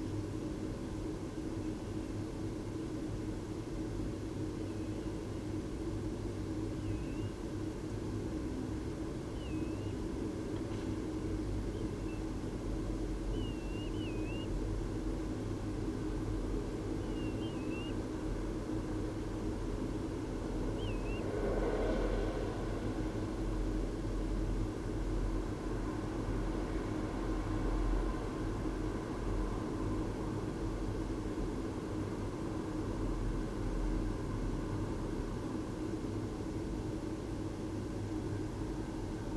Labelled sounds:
Grey Plover (Pluvialis squatarola)
- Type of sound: nocturnal flight call